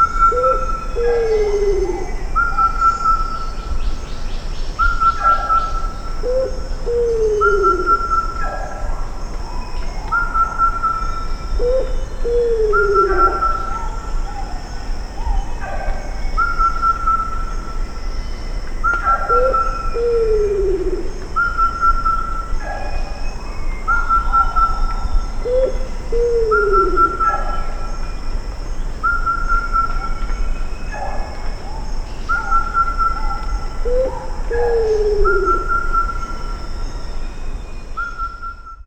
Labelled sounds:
Bornean Ground Cuckoo (Carpococcyx radiceus)
- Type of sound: song